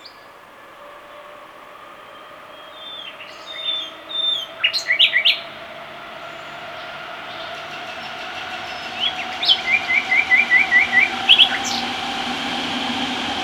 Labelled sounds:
Common Nightingale (Luscinia megarhynchos)
- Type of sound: song